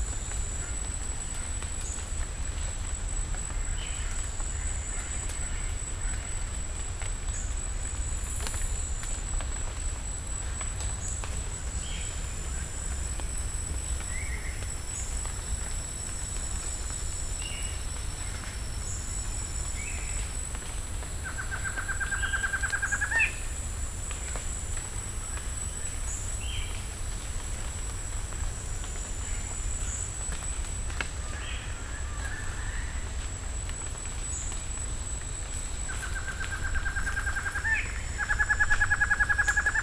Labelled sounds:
Black-crowned Antshrike (Thamnophilus atrinucha)
- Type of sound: song